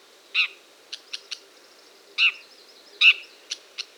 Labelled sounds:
Thick-billed Warbler (Arundinax aedon)
- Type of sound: call, two types of calls
- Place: Kabansky District, Buryatia, Russian Federation
- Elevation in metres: 440
- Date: 2019-06-26 05:00